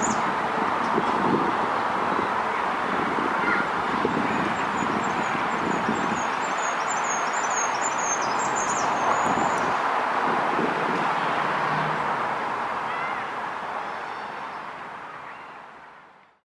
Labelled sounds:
Goldcrest (Regulus regulus)
- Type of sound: song